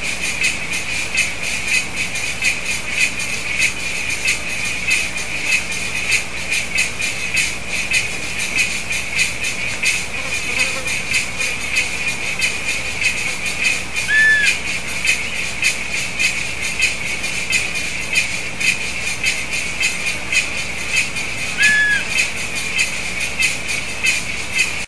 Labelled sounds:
Swainson's Flycatcher (Myiarchus swainsoni)
- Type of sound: call